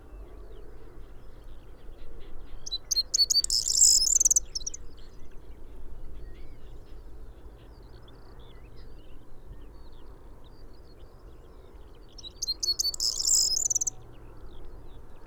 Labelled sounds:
Corn Bunting (Emberiza calandra)
- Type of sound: song
- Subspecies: calandra
- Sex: male
- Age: adult
- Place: Ryedale District (near West Lutton), North Yorkshire, England, United Kingdom
- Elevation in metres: 90
- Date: 2022-04-11 08:58